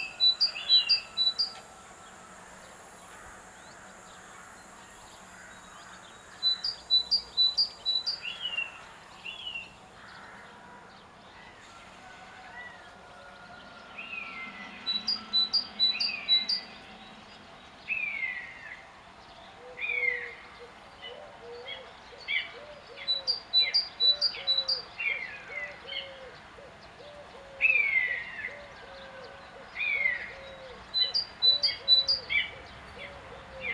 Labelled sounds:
Great Tit (Parus major)
- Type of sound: song